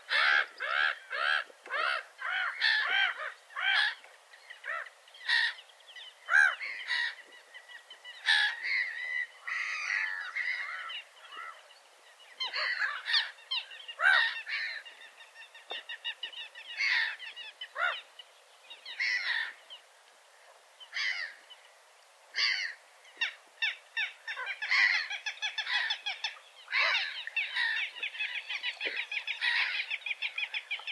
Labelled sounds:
Black-headed Gull (Chroicocephalus ridibundus)
- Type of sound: call
- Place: Siikalahti, Parikkala, South Karelia, Finland
- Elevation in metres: 70
- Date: 2016-05-27 20:47